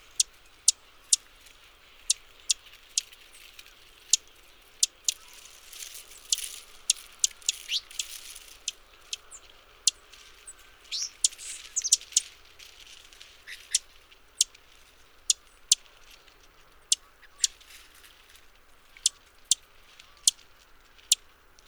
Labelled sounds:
LeConte's Sparrow (Ammospiza leconteii)